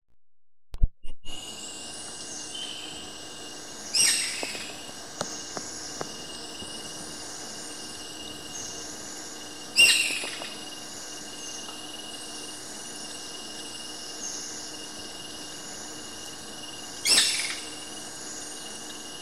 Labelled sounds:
Rufous Piha (Lipaugus unirufus)
- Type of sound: call
- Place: Bosque del Rio Tigre Lodge, Osa Peninsula, Costa Rica
- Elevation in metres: 130
- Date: 2011-03-07 10:30